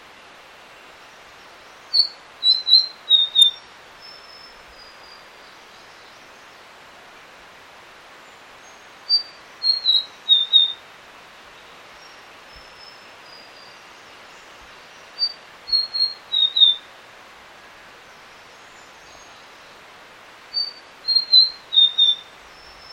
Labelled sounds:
Large-billed Leaf Warbler (Phylloscopus magnirostris)
- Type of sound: song
- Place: Longcanggou, Yingjing, Sichuan, China
- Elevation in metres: 1800
- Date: 2015-06-10 15:00